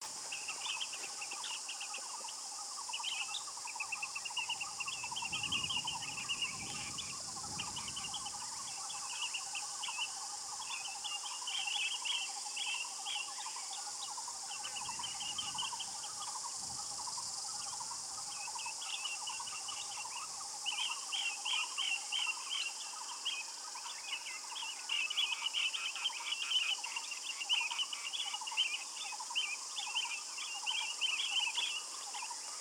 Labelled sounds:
Chestnut-headed Bee-eater (Merops leschenaulti)
- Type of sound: flight call
- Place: Khao Yai NP, Thailand
- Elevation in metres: 750
- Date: 2023-03-16 09:30